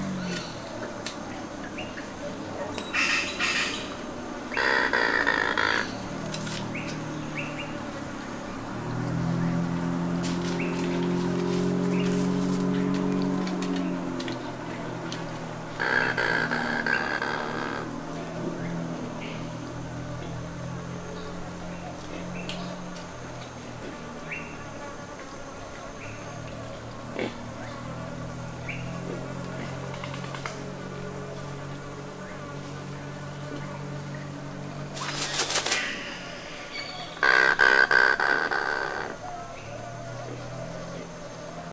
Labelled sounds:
Anhinga (Anhinga anhinga)
- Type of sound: call